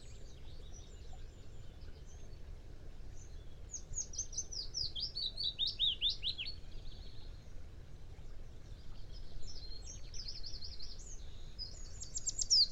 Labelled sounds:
Willow Warbler (Phylloscopus trochilus)
- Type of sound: song